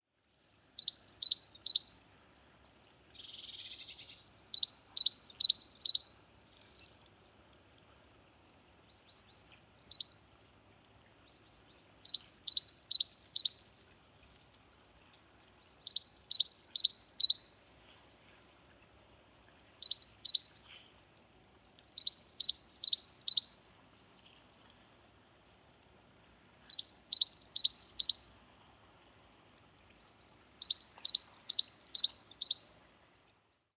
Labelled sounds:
Coal Tit (Periparus ater)
- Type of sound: song
- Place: Bådahällan, Umeå Municipality, Västerbotten County, Sweden
- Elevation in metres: 0
- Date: 2023-02-14 08:00